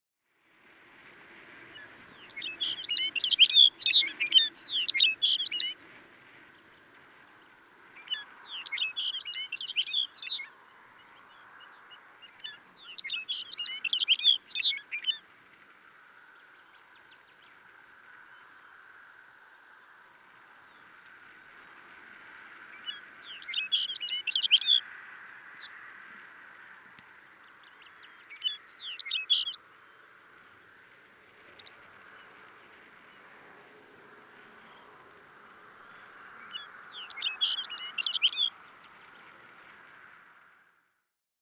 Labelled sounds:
Lapland Longspur (Calcarius lapponicus)
- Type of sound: song
- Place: Nome, Nome, Alaska, United States
- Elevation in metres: 10
- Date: 2016-05-30 21:30